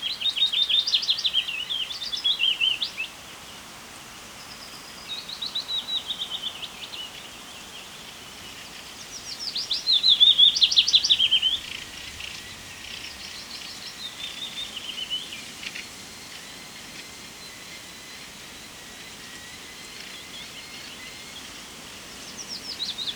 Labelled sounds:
Merlin (Falco columbarius)
- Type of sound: alarm call